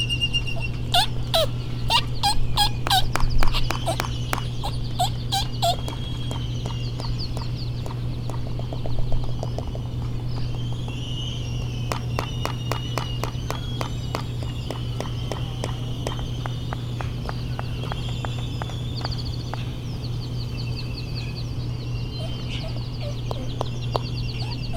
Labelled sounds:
Laysan Albatross (Phoebastria immutabilis)